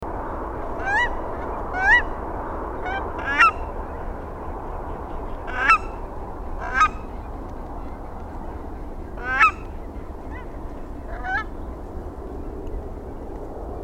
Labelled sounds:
Cackling Goose (Branta hutchinsii)
- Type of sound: call
- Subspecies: leucopareia
- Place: Humboldt Bay National Wildlife Refuge, Humboldt Co., California, United States
- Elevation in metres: 0
- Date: 2009-01-15 09:30
- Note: natural vocalization; calls from a single bird flying over mixed fields and wetlands